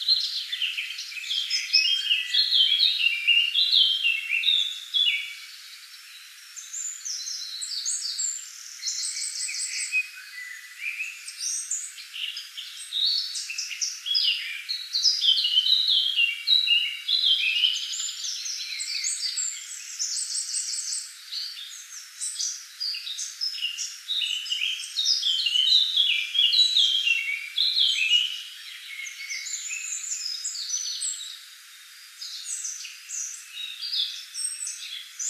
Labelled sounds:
Eurasian Blackcap (Sylvia atricapilla)
- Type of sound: song